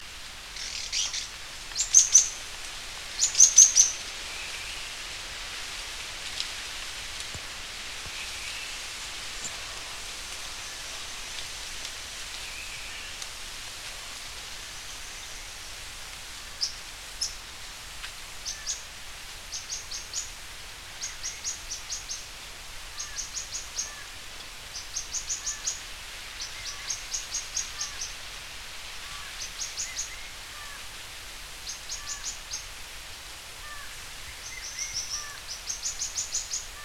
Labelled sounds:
Streaked Xenops (Xenops rutilans)
- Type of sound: call
- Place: Algulhas Negras road, Rio de Janeiro, Brazil
- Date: 2004-07-30 16:45
- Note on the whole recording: ID certainty 80%. (Archiv. tape 328 side A track 29 seq. A)